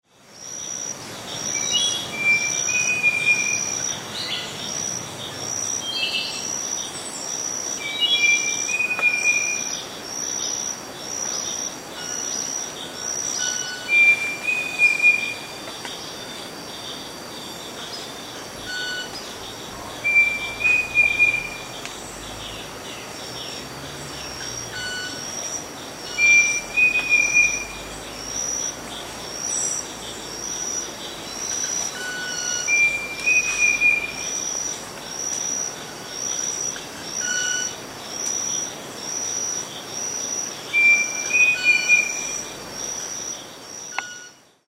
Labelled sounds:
Pavonine Cuckoo (Dromococcyx pavoninus)
- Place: Mistrato, Risaralda, Sendero el Sutu, Colombia
- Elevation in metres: 1700
- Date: 2021-01-30 07:00